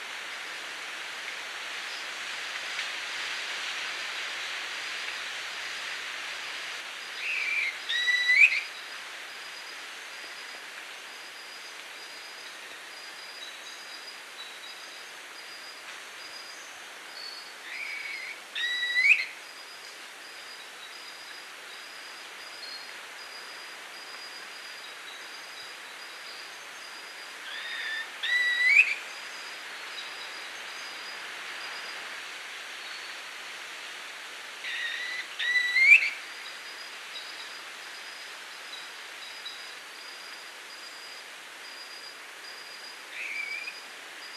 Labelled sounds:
Olivaceous Flatbill (Rhynchocyclus olivaceus)
- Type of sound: song
- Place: Estação Ecológica de Murici, Murici, Alagoas, Brazil
- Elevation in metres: 580
- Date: 2007-12-07 5:55
- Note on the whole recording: DCB 597-10, natural and after play-back